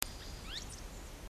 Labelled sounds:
Azara's Spinetail (Synallaxis azarae)
- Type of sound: call
- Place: La Lana, San Pedro de los Milagros, Antioquia, Colombia
- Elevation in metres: 2650